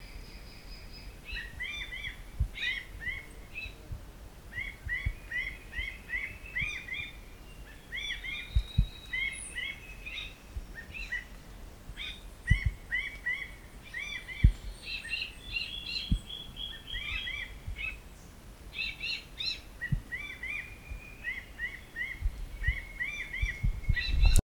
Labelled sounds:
Southern Mountain Cacique (Cacicus chrysonotus)
- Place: Reserva Mirador El Roble-Cebadero de Grallarias, Colombia
- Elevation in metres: 2800
- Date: 2023-06-10 08:00